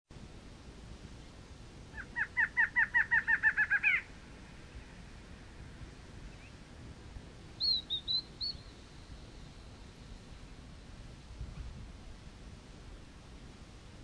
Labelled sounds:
Barred Antshrike (Thamnophilus doliatus)
- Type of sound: song
- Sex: male
- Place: Presidente Hayes, -22.34, -59.21, Paraguay
- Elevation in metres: 110
- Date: 2002-09-25 18:00
- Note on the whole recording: Songs of a male antshrike in Chaco woodland along the dry riverbed of the Río Yacaré Sur. In background male Masked Gnatcatcher